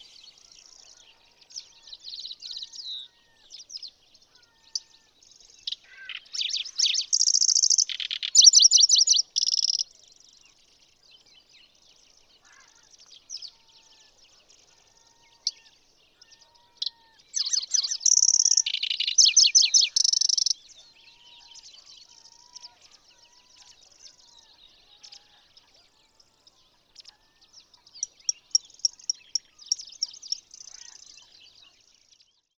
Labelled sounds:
Pallas's Grasshopper Warbler (Helopsaltes certhiola)
- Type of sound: song